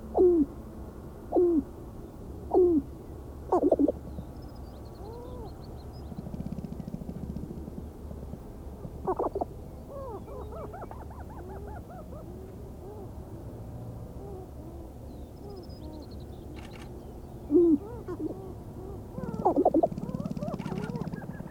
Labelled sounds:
Sharp-tailed Grouse (Tympanuchus phasianellus)